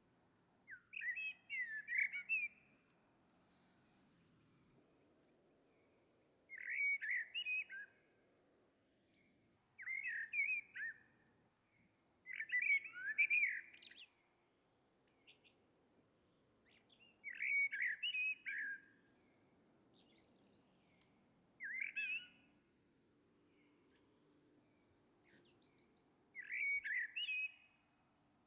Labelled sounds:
Common Blackbird (Turdus merula)
- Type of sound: song